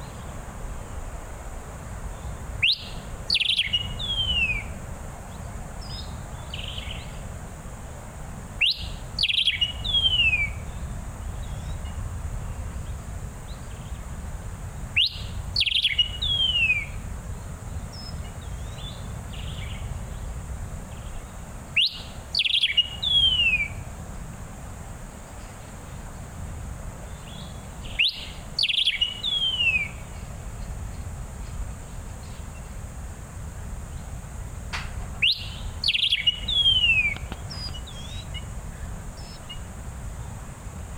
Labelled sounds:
Sombre Greenbul (Andropadus importunus)
- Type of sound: call